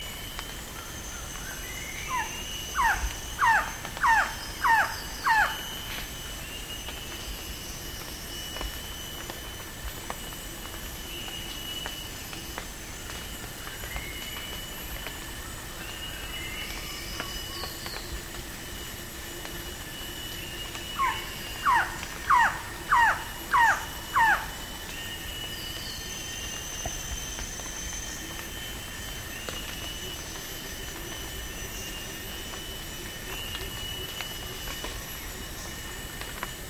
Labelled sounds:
Red-naped Trogon (Harpactes kasumba)
- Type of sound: song
- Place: Sumatra, Way Kambas, Indonesia
- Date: 2002-04-28
- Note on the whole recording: Previously published on AVoCet as AV5195. Certainty: 100%. ID determined by: not specifically indicated, but seen shortly afterwards at least; matches XC cuts. GPS: GeoHack